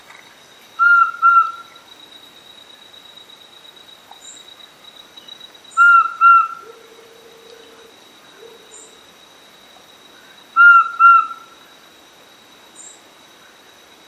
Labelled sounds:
East Brazilian Pygmy Owl (Glaucidium minutissimum)
- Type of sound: song
- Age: adult
- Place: Taquaral de Goiás, Taquaral de Goiás, Goiás, Brazil
- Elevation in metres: 750
- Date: 2022-05-27 6:19
- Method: in the hand